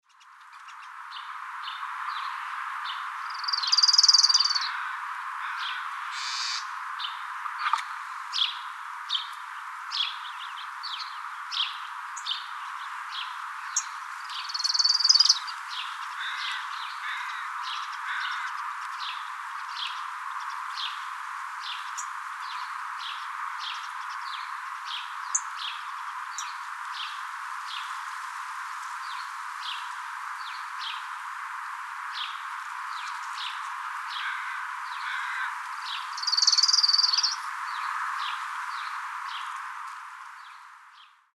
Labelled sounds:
Orange-crowned Warbler (Leiothlypis celata)
- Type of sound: song
- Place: Sidney, Capital, British Columbia, Canada
- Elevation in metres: 10
- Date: 2015-04-11 10:30